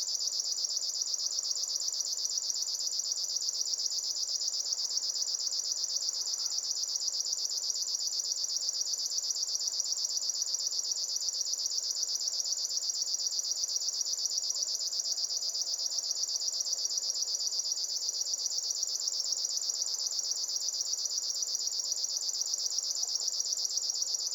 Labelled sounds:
River Warbler (Locustella fluviatilis)
- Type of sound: song